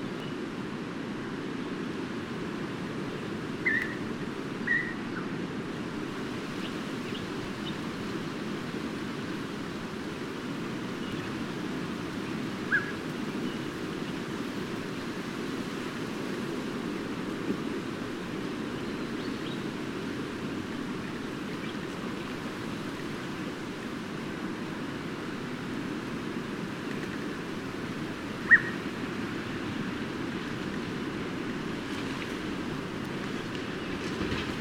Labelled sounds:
Mangrove Honeyeater (Gavicalis fasciogularis)